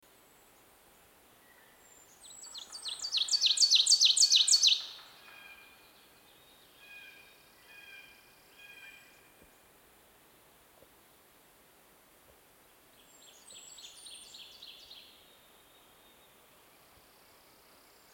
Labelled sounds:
Ovenbird (Seiurus aurocapilla)
- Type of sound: song
- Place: Bear Head Lake State Park, St. Louis, Minnesota, United States
- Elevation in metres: 460
- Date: 2011-05-16 05:54
- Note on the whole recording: Same bird as XC77882. Unseen bird singing in open pine woods near campground